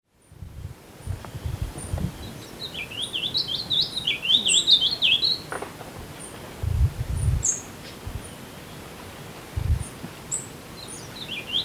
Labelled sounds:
Brown-capped Vireo (Vireo leucophrys)
- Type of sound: song
- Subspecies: josephae
- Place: Carchi: Chilma, Ecuador
- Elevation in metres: 2290
- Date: 2002-03-09 15:45